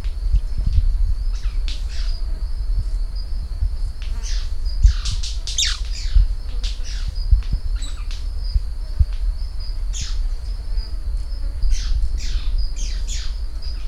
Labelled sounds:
White-bearded Manakin (Manacus manacus)